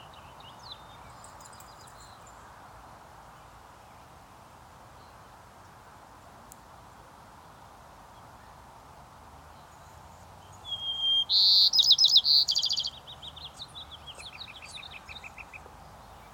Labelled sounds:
White-crowned Sparrow (Zonotrichia leucophrys)
- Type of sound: song